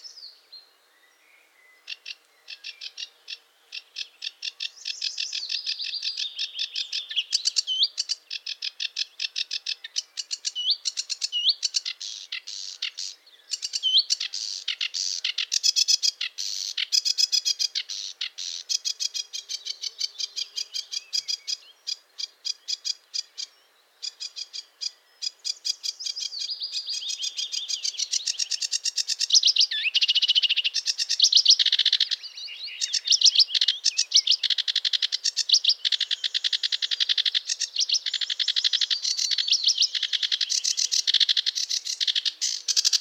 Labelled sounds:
Sedge Warbler (Acrocephalus schoenobaenus)
- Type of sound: song